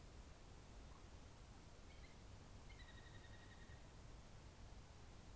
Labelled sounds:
Little Grebe (Tachybaptus ruficollis)
- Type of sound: nocturnal flight call
- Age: adult
- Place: Great Britain (near Southill), Central Bedfordshire, England, United Kingdom
- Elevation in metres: 40
- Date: 2021-03-21 23:30